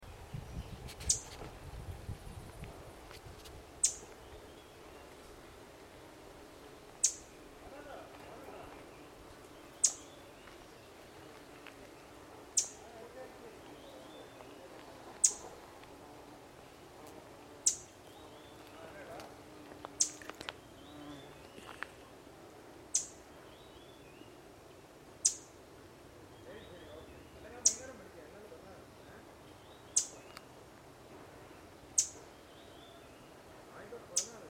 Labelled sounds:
Pygmy Cupwing (Pnoepyga pusilla)
- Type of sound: call
- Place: Gangtok, East Sikkim, Sikkim, India
- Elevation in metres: 2100
- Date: 2018-09-19 10:39